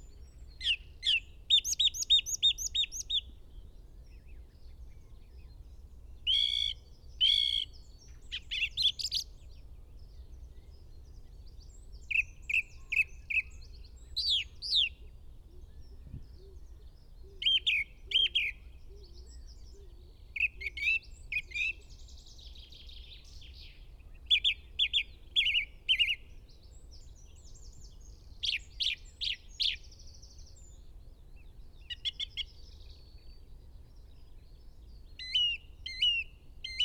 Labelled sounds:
Song Thrush (Turdus philomelos)
- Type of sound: song